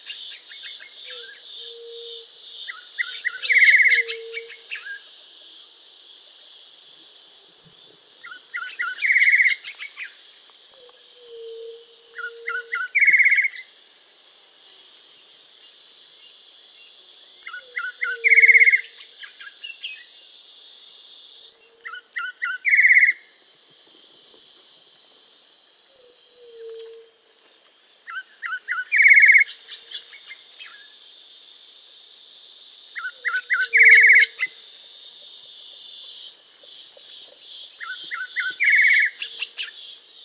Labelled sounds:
Blue-grey Saltator (Saltator coerulescens)